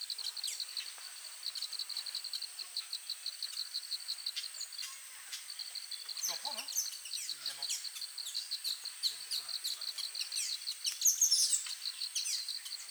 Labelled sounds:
Orange Weaver (Ploceus aurantius)